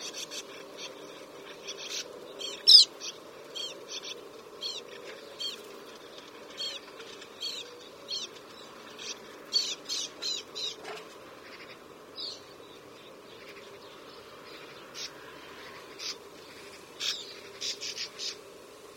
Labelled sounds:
Sand Martin (Riparia riparia)